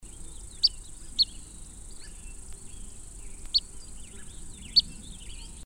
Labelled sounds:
Pygmy Nuthatch (Sitta pygmaea)
- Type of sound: call
- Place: Antelope Valley, Sierra County, California, United States
- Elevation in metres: 1500
- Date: 2000-06-15 07:29